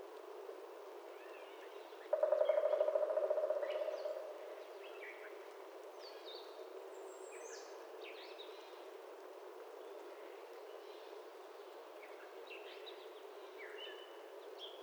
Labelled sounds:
Pileated Woodpecker (Dryocopus pileatus)
- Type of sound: drumming